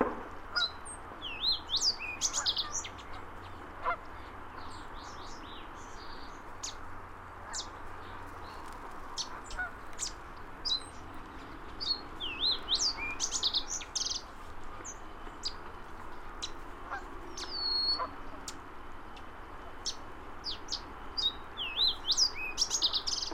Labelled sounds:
Sooty Fox Sparrow (Passerella unalaschcensis)